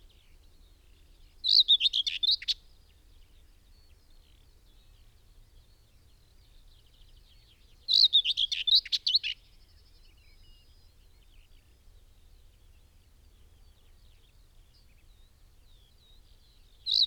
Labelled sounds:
Common Whitethroat (Curruca communis)
- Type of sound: song